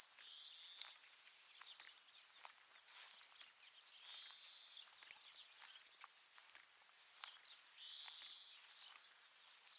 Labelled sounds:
European Greenfinch (Chloris chloris)
- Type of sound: song
- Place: Alt Camp (near El Pla de Santa Maria), Tarragona, Catalunya, Spain
- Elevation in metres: 320
- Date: 2021-04-01 10:30